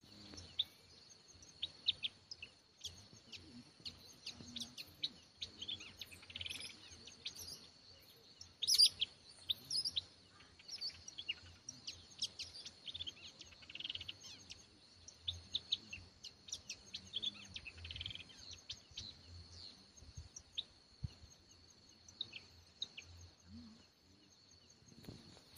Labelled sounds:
Mackinnon's Shrike (Lanius mackinnoni)
- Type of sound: song
- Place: Minziro Forest Reserve, Missenyi, Kagera Region, Tanzania
- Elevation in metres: 1300
- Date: 2023-03-19 17:18